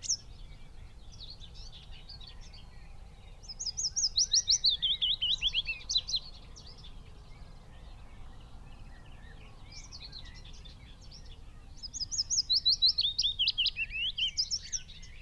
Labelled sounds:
Willow Warbler (Phylloscopus trochilus)
- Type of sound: song